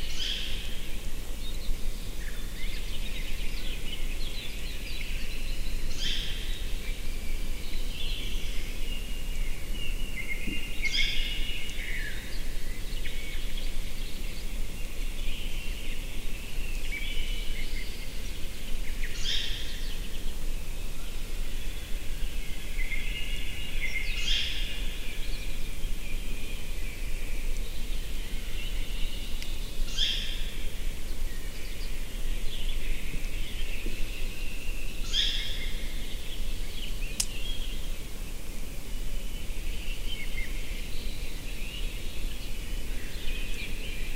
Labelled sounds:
Ural Owl (Strix uralensis)
- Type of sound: begging call